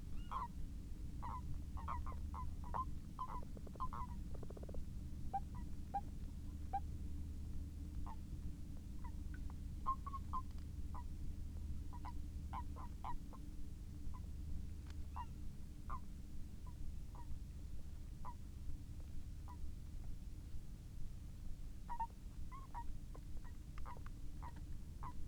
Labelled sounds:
Common Toad (Bufo bufo)
- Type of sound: advertisement call